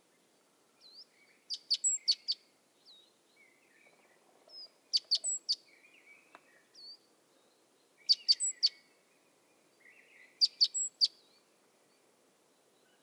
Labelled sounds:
Great Tit (Parus major)
- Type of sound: call